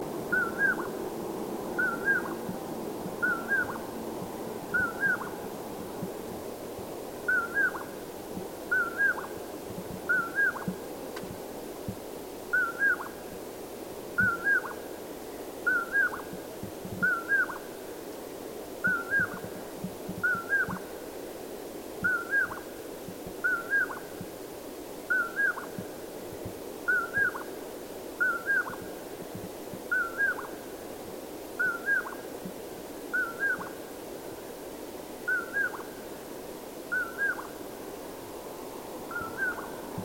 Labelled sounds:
Common Poorwill (Phalaenoptilus nuttallii)
- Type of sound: call
- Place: Buckhorn Campground, San Gabriel Mountains, Los Angeles County, California, United States
- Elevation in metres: 2000
- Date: 2015-03-27 21:45
- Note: Natural vocalizations. Conditions: clear skies, calm, temperature about 10 C, bright waxing gibbous moon. Habitat: north-facing slope near a small brook. Jeffrey pine, white fir, incense cedar, sugar pine, white alder. Equipment: Olympus LS-10, Sennheiser ME62 microphone, and a Telinga 22 inch dish. Modifications to the file: cropped